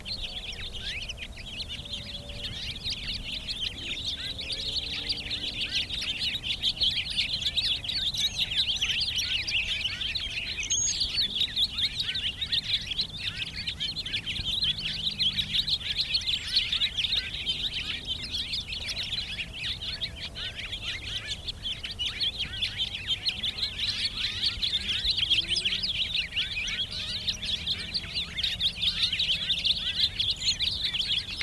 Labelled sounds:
House Finch (Haemorhous mexicanus)
- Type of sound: song
- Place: Flannery Road, Solano County, California, United States
- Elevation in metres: 20
- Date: 2017-03-11 14:00